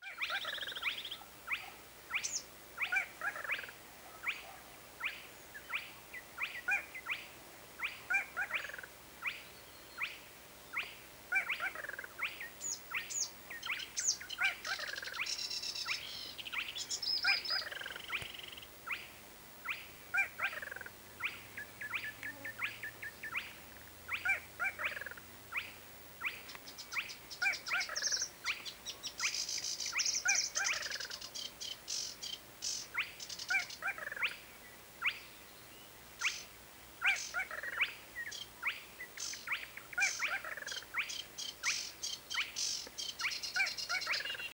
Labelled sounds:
Little Crake (Zapornia parva)
- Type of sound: song
- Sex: female
- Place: Siva, Sivinskiy Rayon, Permskiy kray, Russian Federation
- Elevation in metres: 150
- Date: 2021-05-28 00:30
- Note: Female calling. Background: Spotted Crake, Sedge Warbler, Thrush Nightingale